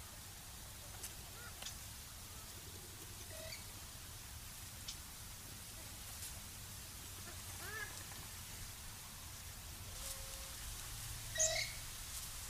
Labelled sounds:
African Reed Warbler (Acrocephalus baeticatus)